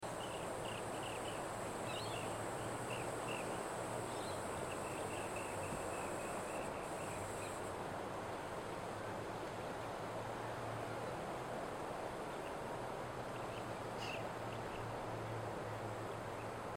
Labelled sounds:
Rainbow Bee-eater (Merops ornatus)
- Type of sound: call
- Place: Fingal Head, New South Wales, Australia
- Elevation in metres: 0
- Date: 2016-12-26 14:30
- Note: Two birds calling from a dead tree